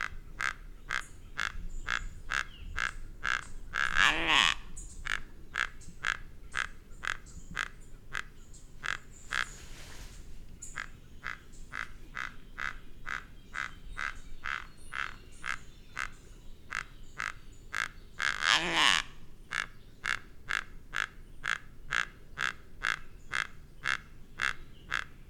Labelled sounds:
Horned Guan (Oreophasis derbianus)